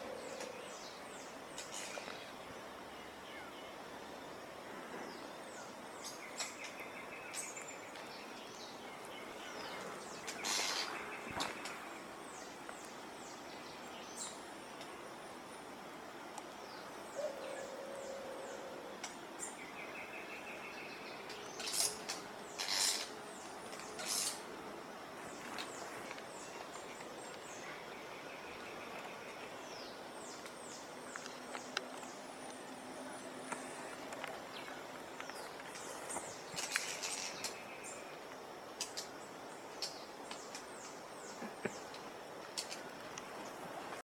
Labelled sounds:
Red-headed Barbet (Eubucco bourcierii)